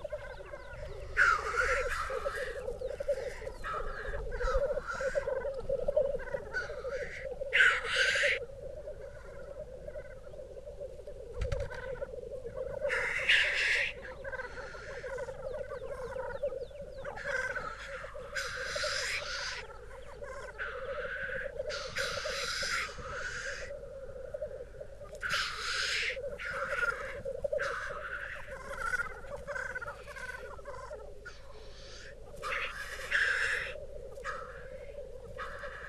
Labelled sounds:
Black Grouse (Lyrurus tetrix)